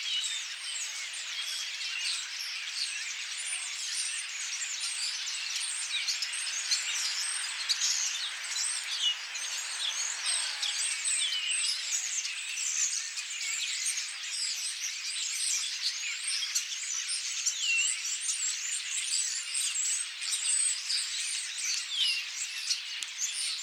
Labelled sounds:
Common Starling (Sturnus vulgaris)